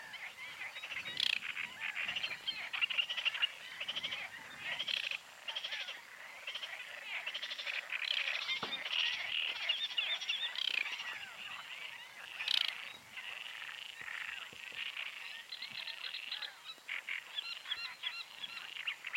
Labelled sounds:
Great Reed Warbler (Acrocephalus arundinaceus)
- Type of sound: call, song
- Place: Marais de Remoules (Camargue), Arles, Bouches-du-Rhone, France
- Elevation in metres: 0
- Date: 2019-04-17 20:00